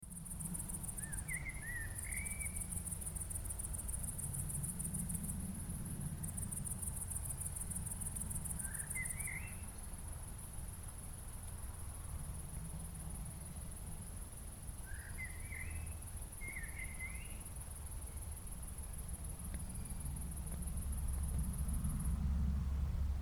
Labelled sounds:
Common Blackbird (Turdus merula)
- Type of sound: song
- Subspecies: merula
- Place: Pierre d'en Haut, Collonges, Ain, France
- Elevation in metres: 500
- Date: 2008-07-07 22:00